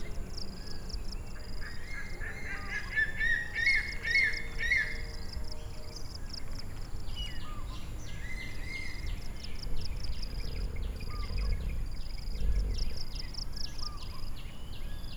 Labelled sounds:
Crested Serpent Eagle (Spilornis cheela)
- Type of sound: call